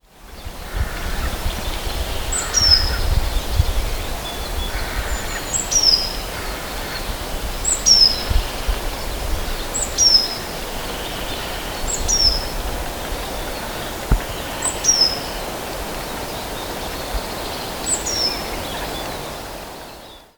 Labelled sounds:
Great Tit (Parus major)
- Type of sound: call
- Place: Gmina Kobiór, pszczyński, śląskie, Poland
- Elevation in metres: 240
- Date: 2019-02-17 10:30